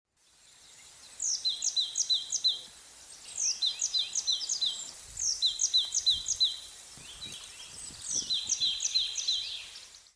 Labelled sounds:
Marsh Tit (Poecile palustris)
- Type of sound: song
- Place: Königstuhl Heidelberg, Germany
- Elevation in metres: 550
- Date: 2021-04-01 11:35